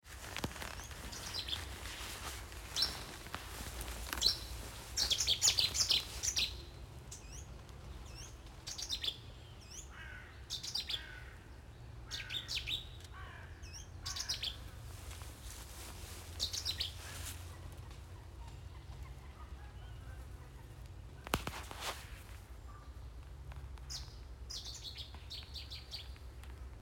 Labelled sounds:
Cetti's Warbler (Cettia cetti)
- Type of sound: call
- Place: Marcaria, Province of Mantua, Lombardy, Italy
- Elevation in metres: 20
- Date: 2021-10-16 11:00